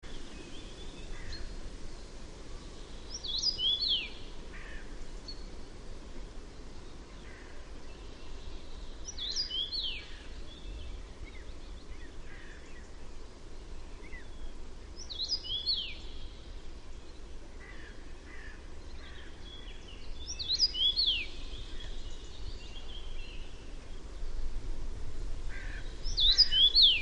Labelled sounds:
Common Rosefinch (Carpodacus erythrinus)
- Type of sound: song
- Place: Tierp, Uppsala län, Sweden
- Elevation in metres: 0
- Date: 2015-07-04 07:30